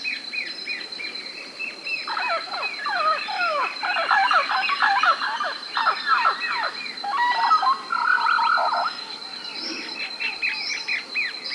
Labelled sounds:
Southern Mealy Amazon (Amazona farinosa)